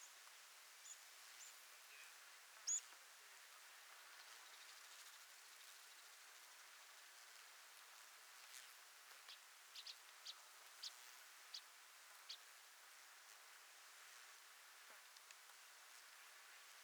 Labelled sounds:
European Rock Pipit (Anthus petrosus)